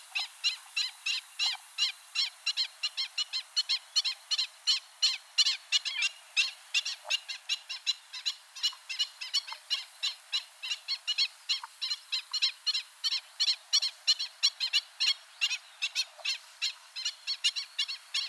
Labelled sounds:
Black-winged Stilt (Himantopus himantopus)
- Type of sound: alarm call